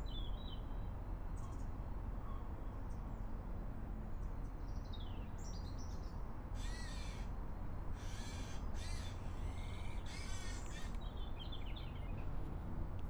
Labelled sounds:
Eurasian Jay (Garrulus glandarius)
- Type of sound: call
- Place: Canoe Club (near Stacumny Lane), Kildare, County Kildare, Ireland
- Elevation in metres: 40
- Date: 2022-10-24 15:30
- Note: Deliberately recorded know bird